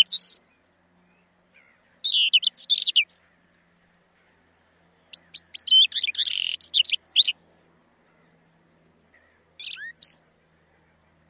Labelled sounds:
Whinchat (Saxicola rubetra)